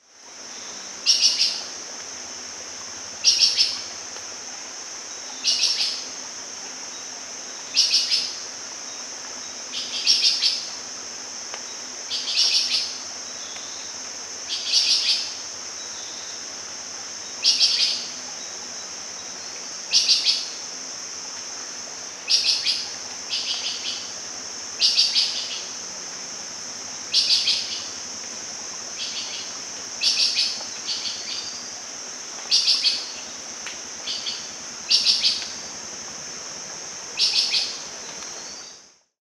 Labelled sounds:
Streaky-breasted Spiderhunter (Arachnothera affinis)
- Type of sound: call
- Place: Gunung Halimun NP, West Java, Indonesia
- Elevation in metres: 1300
- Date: 2015-02-11 09:00